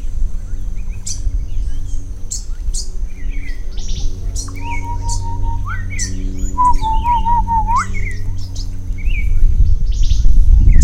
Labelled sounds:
Rufous-and-white Wren (Thryophilus rufalbus)